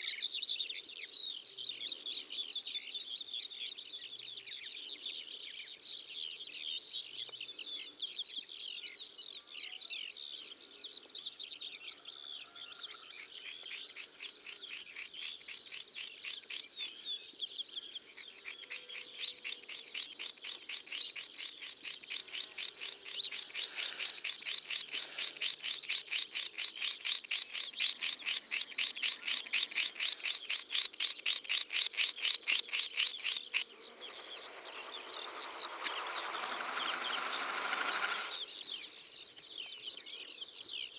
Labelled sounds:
Swinhoe's Snipe (Gallinago megala)
- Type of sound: song